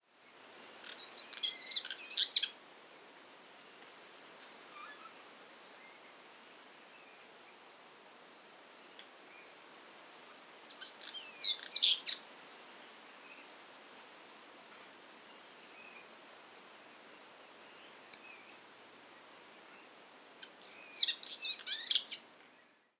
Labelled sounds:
Reunion Stonechat (Saxicola tectes)
- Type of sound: song
- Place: Bébour, Saint-Benoît, France
- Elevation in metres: 1400
- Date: 2017-10-09 12:05